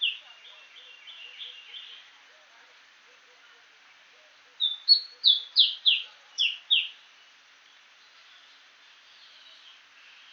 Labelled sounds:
Splendid Sunbird (Cinnyris coccinigastrus)
- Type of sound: song